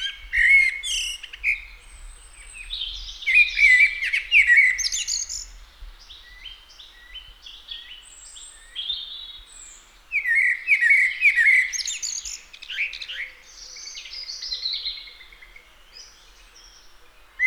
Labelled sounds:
Common Blackbird (Turdus merula)
- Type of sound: song